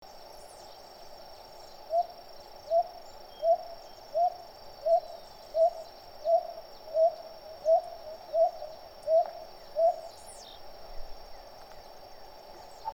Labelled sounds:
Picui Ground Dove (Columbina picui)
- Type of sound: song
- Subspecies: strepitans
- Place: Montanha, Espírito Santo, Brazil
- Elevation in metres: 190
- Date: 2018-03-01 07:00